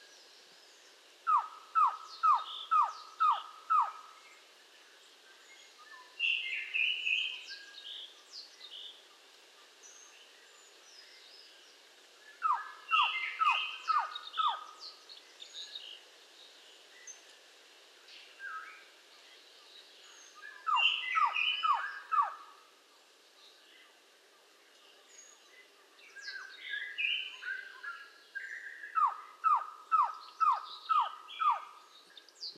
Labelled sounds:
Mountain Trogon (Trogon mexicanus)
- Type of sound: song